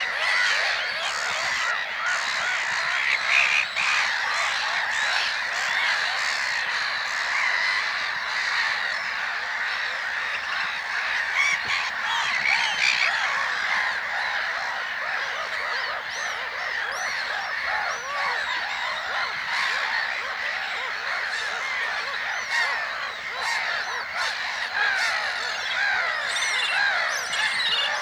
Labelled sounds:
Black-headed Gull (Chroicocephalus ridibundus)
- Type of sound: call
- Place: Low Newton-by-the-Sea, Northumberland, England, United Kingdom
- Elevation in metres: 10
- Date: 1983-07-09 05:30
- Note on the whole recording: calls from nesting colony; unmodified recording